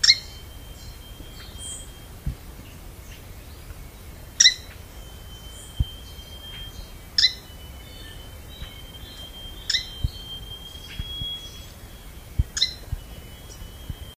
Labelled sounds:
Mouse-colored Tapaculo (Scytalopus speluncae)
- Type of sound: call